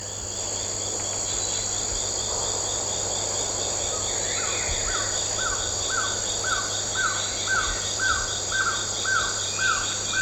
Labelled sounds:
Amazonian Trogon (Trogon ramonianus)
- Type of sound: call
- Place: Yasuni Research Station, Ecuador
- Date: 2002-09-25 08:00
- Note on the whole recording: Certainty: 90%. Perch height 20 m. Distance to mike: 35 m. two bouts of calling by male. Habitat: Evergreen lowland forest, Terra firme forest, Ridge-top. Ref: EC02B130